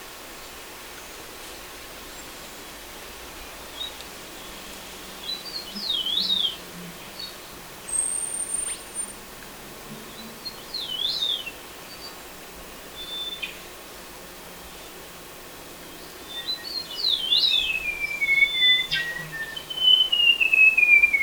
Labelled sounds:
Plain Gerygone (Gerygone inornata)
- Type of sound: song